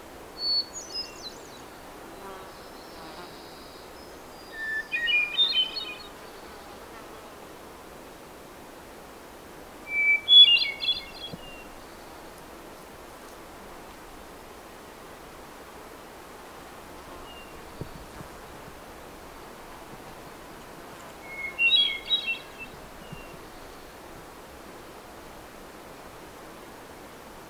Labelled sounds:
Hermit Thrush (Catharus guttatus)
- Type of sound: song